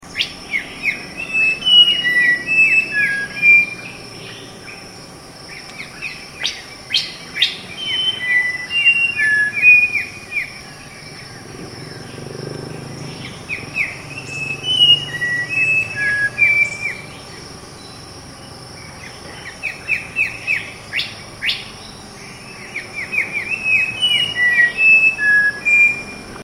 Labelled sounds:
Melodious Babbler (Malacopteron palawanense)
- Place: Zig Zag road, south of Puerto Princessa, Palawan, Philippines
- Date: 2009-04-28 07:00